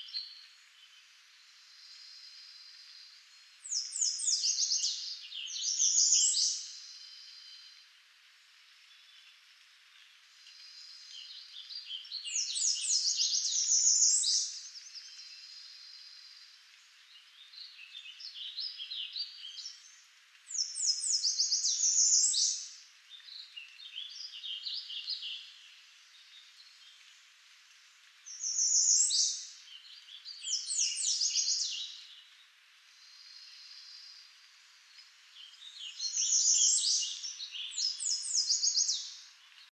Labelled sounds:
American Redstart (Setophaga ruticilla)
- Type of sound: song